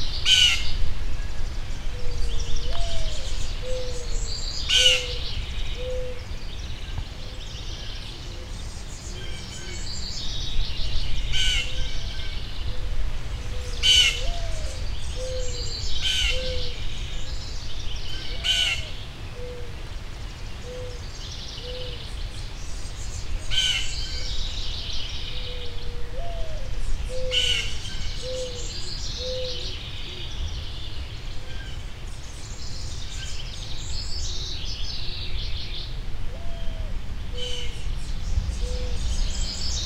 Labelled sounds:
Blue Jay (Cyanocitta cristata)
- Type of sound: call